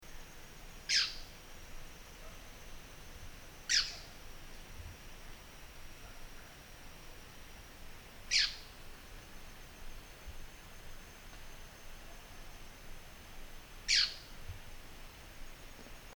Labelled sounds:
White-bearded Manakin (Manacus manacus)
- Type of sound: call
- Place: Reserva Ecológica dos Petroleiros, Tinguá, Nova Iguaçu, RJ, Brazil
- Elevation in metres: 100
- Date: 2016-05-31 16:00